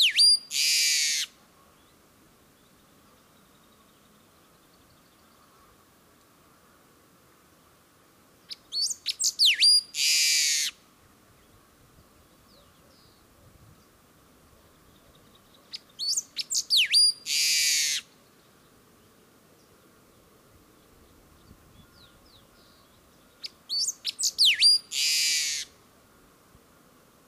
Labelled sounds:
Long-tailed Meadowlark (Leistes loyca)
- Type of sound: song